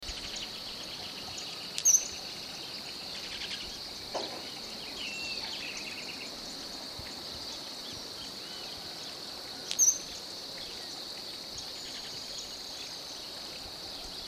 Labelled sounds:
White-headed Marsh Tyrant (Arundinicola leucocephala)
- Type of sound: song
- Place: Viçosa, Minas Gerais, Brazil
- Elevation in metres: 800
- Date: 2013-06-26 07:30